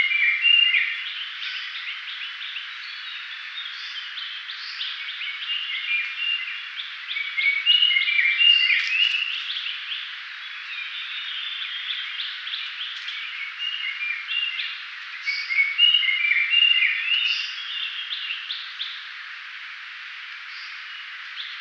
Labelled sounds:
Dapple-throat (Arcanator orostruthus)
- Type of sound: song